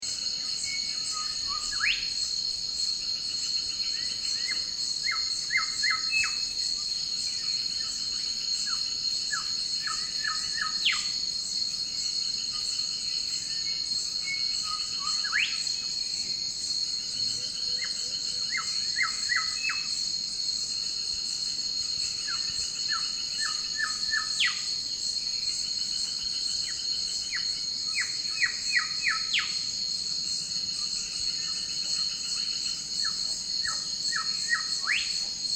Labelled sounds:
Black-chinned Whistler (Pachycephala mentalis)
- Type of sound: song
- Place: Kokolomboi, Peleng - site 2 above village, Indonesia
- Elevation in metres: 900
- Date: 2016-08-28 05:19